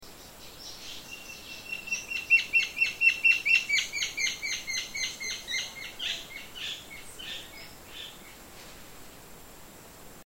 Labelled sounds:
Mariana Kingfisher (Todiramphus albicilla)
- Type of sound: call
- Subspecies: albicilla
- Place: Saipan, Northern Mariana Islands, Micronesia
- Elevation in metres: 250
- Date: 2008-07-09